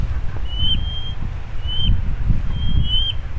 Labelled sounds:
Black-bellied Storm Petrel (Fregetta tropica)
- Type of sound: call
- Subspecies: tropica
- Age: adult
- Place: Carlini Base, Antarctica
- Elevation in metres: 200
- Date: 2020-03-02 22:30